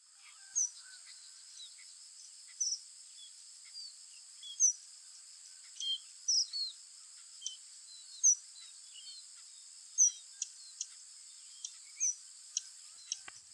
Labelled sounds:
Red Avadavat (Amandava amandava)
- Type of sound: call
- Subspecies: punicea
- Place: Nong Khamsen wetland, Vientiane Prefecture, Laos
- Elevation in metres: 170
- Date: 2020-12-26 06:45